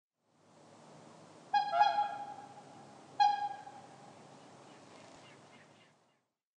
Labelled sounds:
Whooper Swan (Cygnus cygnus)
- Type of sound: flight call
- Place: Rötmyran, Östervåla area, Uppland, Sweden
- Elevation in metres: 80
- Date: 2014-03-11 06:30
- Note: A migrating bird